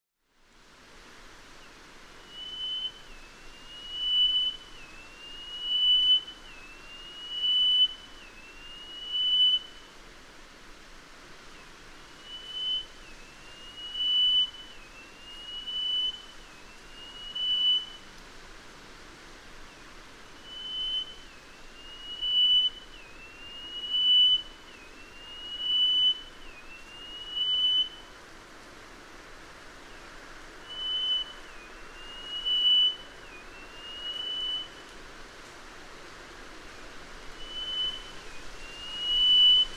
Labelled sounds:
Crossley's Vanga (Mystacornis crossleyi)
- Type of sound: song
- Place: Bemanevika, Mahajanga, Madagascar
- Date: 2012-10-07 08:00